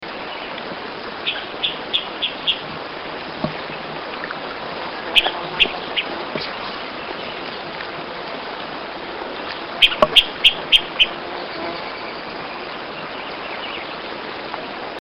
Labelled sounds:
Fuscous Flycatcher (Cnemotriccus fuscatus)
- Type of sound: song
- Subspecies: fuscatus
- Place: Spitzkopf, Parque Nacional da Serra do Itajaí, Blumenau, Santa Catarina, Brazil
- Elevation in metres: 700
- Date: 2007-11-10 16:32